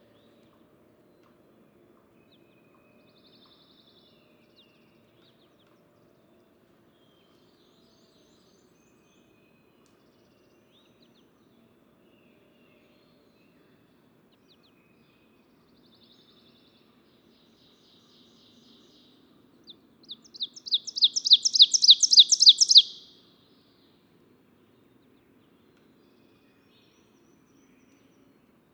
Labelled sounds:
Ovenbird (Seiurus aurocapilla)
- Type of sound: song